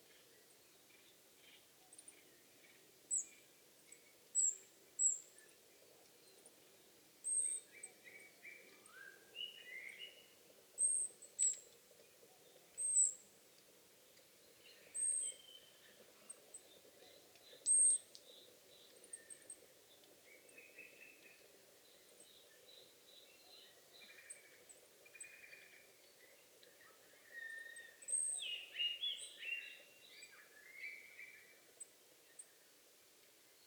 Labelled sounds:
Goldcrest (Regulus regulus)
- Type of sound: call